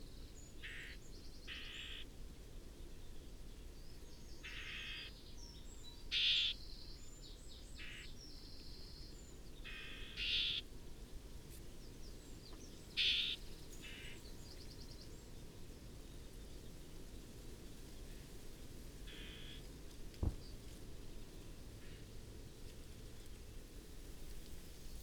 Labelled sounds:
Common Whitethroat (Curruca communis)
- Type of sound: call